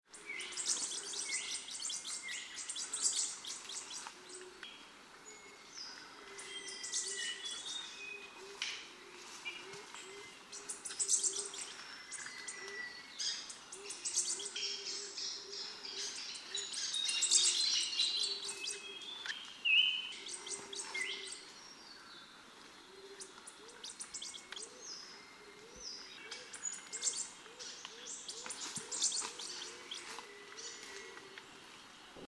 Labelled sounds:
Plum-faced Lorikeet (Oreopsittacus arfaki)
- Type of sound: call
- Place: Arfak Mountains, Vogelkop, Papua, Indonesia
- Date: 2009-07-31
- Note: call from perched birds